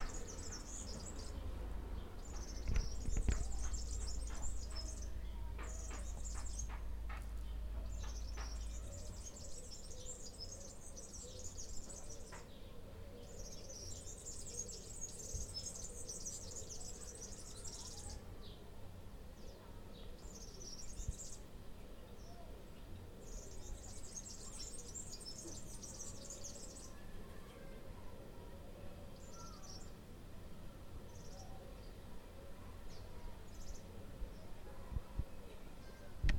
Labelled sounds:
European Serin (Serinus serinus)
- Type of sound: song
- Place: Tarragonès (near Cambrils), Tarragona, Catalunya, Spain
- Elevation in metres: 30
- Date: 2020-05-03 18:00